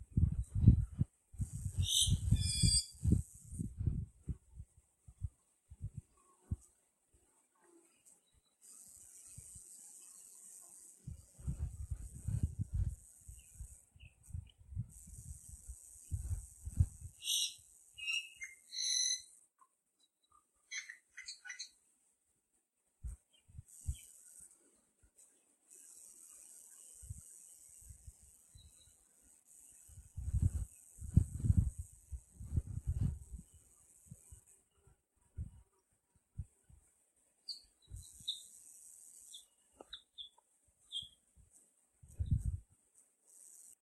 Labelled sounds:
Iiwi (Drepanis coccinea)
- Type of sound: song